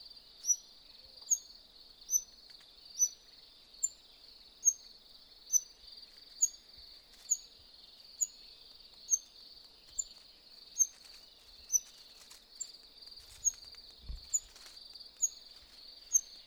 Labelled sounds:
Blue-throated Mountaingem (Lampornis clemenciae)
- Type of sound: song